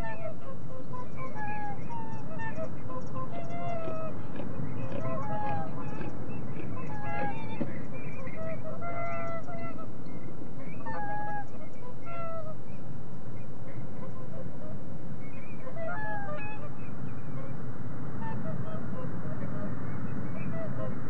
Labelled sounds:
Whooper Swan (Cygnus cygnus)
- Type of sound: call